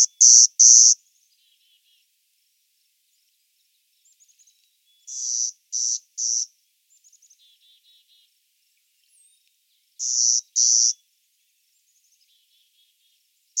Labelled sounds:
Clay-colored Sparrow (Spizella pallida)
- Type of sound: song